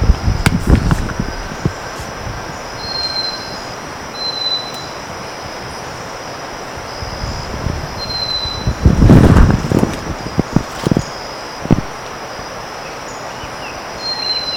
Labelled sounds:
Southern Nightingale-Wren (Microcerculus marginatus)
- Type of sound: song